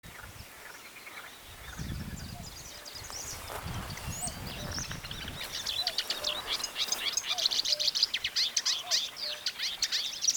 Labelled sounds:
Paddyfield Warbler (Acrocephalus agricola)
- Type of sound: song
- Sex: male
- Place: Dombarovsky District, Orenburgskaya oblast, Russian Federation
- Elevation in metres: 280
- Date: 2014-05-18 04:30